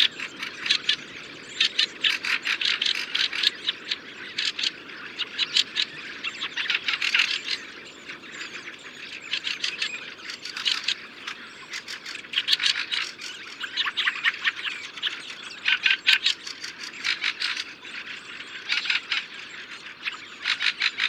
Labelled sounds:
Fieldfare (Turdus pilaris)